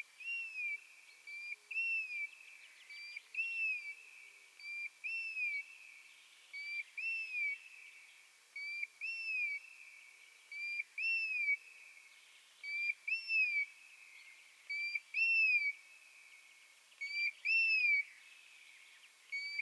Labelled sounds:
European Golden Plover (Pluvialis apricaria)